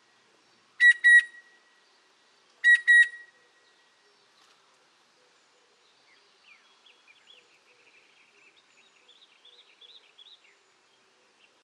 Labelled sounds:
Chestnut-winged Cuckoo (Clamator coromandus)